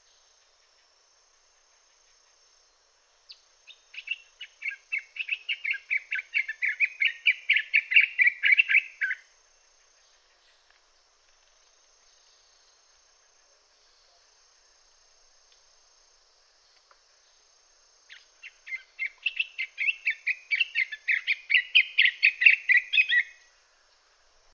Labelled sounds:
Yellow-whiskered Greenbul (Eurillas latirostris)
- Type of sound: song